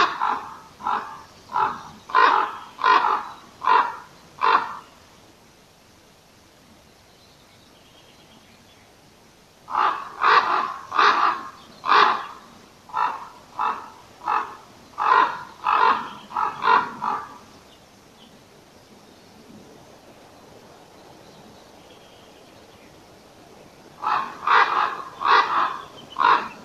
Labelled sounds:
Northern Raven (Corvus corax)
- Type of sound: call